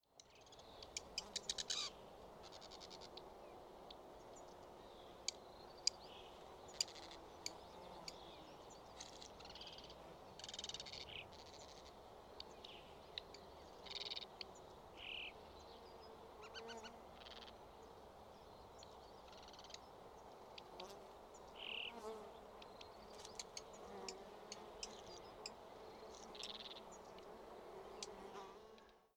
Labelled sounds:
Black Redstart (Phoenicurus ochruros)
- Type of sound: begging call
- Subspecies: gibraltariensis
- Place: Passo Gardena, Trentino-Alto Adige, Italy
- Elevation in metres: 2200
- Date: 2022-06-24 06:00